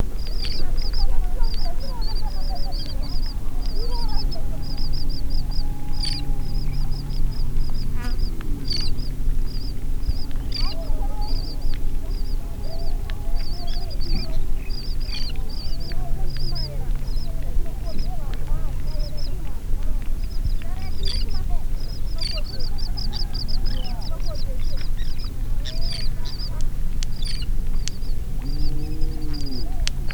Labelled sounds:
Lesser Crested Tern (Thalasseus bengalensis)
- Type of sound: call
- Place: Antsiranana Urban, Antsiranana Province, Madagascar
- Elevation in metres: 0
- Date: 2021-02-26 09:55